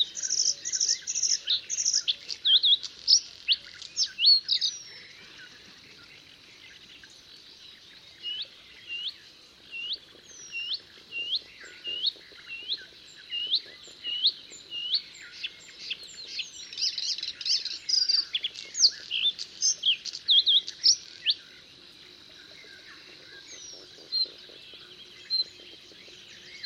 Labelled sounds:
Bluethroat (Luscinia svecica)
- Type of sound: song